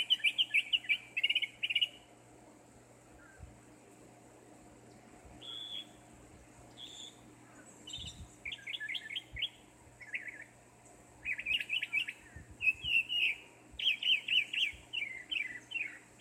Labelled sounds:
Northern Mockingbird (Mimus polyglottos)
- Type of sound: song